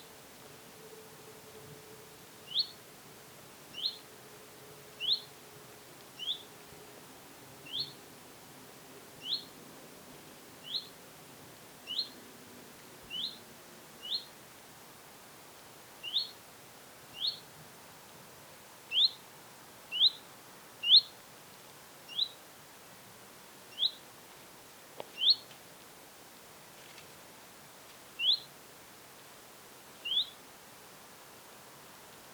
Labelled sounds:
Common Chiffchaff (Phylloscopus collybita)
- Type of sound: call